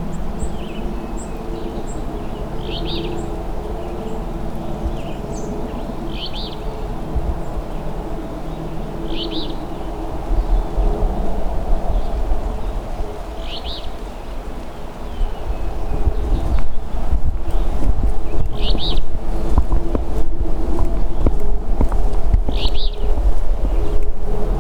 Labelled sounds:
Alder Flycatcher (Empidonax alnorum)
- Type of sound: song